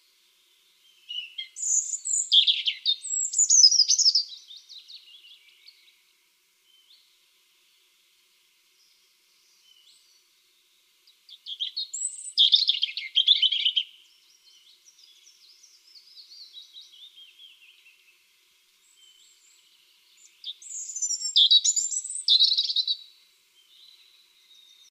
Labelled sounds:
European Robin (Erithacus rubecula)
- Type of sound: Song